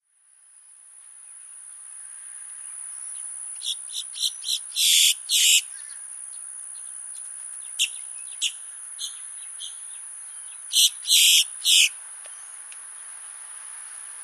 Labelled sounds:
Boat-tailed Grackle (Quiscalus major)
- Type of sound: song, subsong
- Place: Sarasota, Sarasota County, Florida, United States
- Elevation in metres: 10
- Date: 2016-09-29 09:00